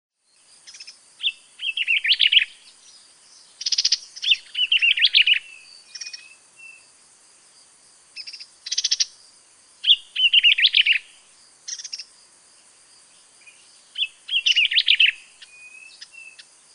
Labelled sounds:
Whistling Cisticola (Cisticola lateralis)
- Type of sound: call, song
- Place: Tujering, Gambia
- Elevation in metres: 20
- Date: 2018-06-28 16:30